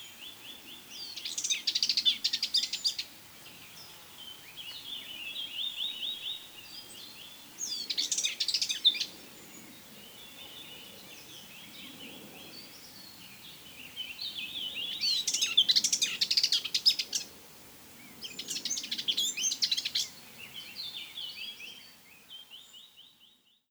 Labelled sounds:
Subalpine Warbler (Sylvia cantillans)
- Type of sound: song